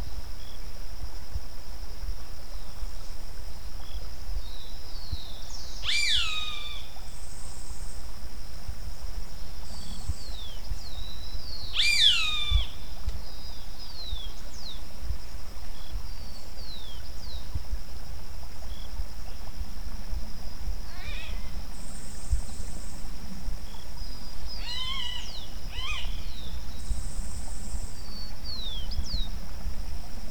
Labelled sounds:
Roadside Hawk (Rupornis magnirostris)
- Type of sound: song